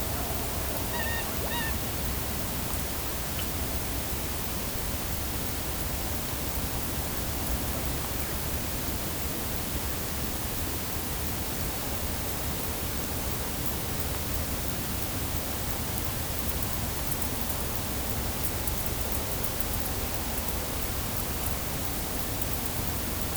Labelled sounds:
Eurasian Coot (Fulica atra)